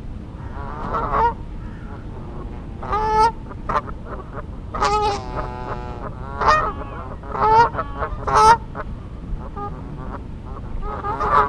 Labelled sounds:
Canada Goose (Branta canadensis)
- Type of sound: call